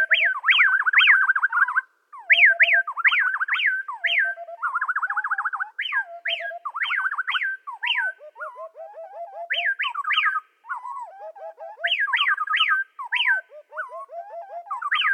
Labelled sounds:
Plain-tailed Wren (Pheugopedius euophrys)